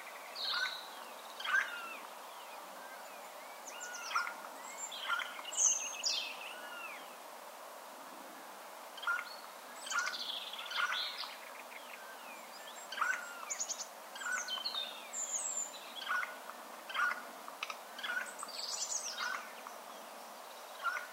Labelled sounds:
Eurasian Jay (Garrulus glandarius)
- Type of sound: song